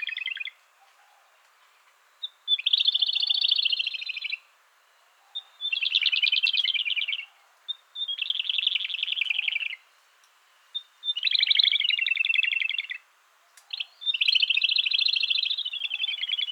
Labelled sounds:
Rufous-tailed Robin (Larvivora sibilans)
- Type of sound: subsong